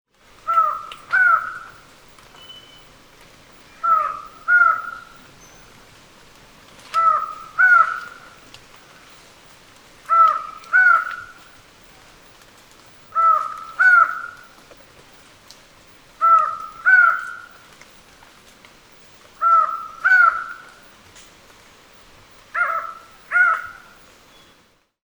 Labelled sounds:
Lined Forest Falcon (Micrastur gilvicollis)
- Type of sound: Song
- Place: Wildsumaco, 5km NW Guagua Sumaco, Napo, Ecuador
- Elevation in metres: 1450
- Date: 2011-03-04 15:20
- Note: Natural vocalization, from within a deep quebrada